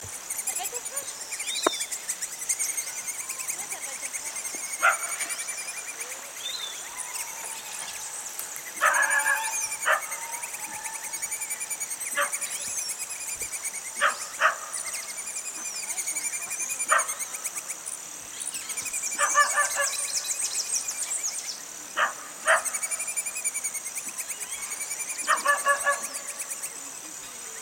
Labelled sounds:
Green-tailed Goldenthroat (Polytmus theresiae)
- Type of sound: song
- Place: Roura, Beauséjour, French Guiana
- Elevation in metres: 110
- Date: 2019-04-27 17:00